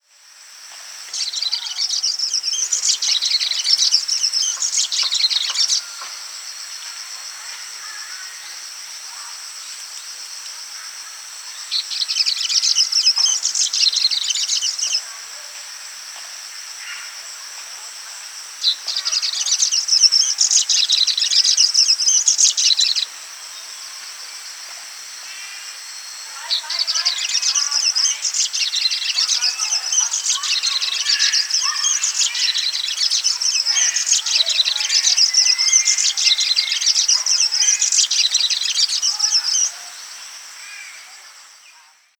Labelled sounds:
Grey-breasted Prinia (Prinia hodgsonii)
- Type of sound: song
- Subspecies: confusa
- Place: Rubber & Paddy West of Luang Namtha, Luang Namtha Province, Laos
- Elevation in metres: 600
- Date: 2022-05-14 10:42